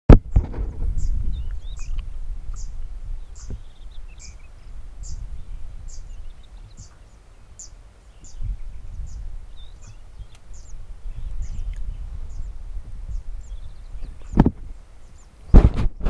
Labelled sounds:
Zitting Cisticola (Cisticola juncidis)
- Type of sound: song
- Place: bollullos par del condado, huelva, andalucía, Spain
- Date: 2014-05-24